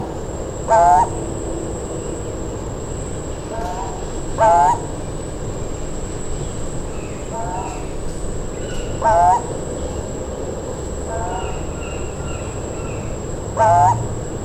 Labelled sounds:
Turquoise-browed Motmot (Eumomota superciliosa)
- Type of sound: song
- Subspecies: superciliosa
- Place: Chemuyil predio el venado Tulum, Quintana Roo, Mexico
- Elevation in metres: 10
- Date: 2019-05-02 17:30